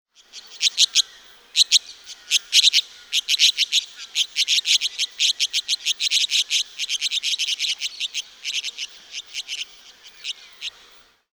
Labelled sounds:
Golden-winged Parakeet (Brotogeris chrysoptera)
- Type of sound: flight call
- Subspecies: chrysosema
- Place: Cristalino Jungle Lodge, MT, Brazil
- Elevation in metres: 200
- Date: 2011-08-08 8:15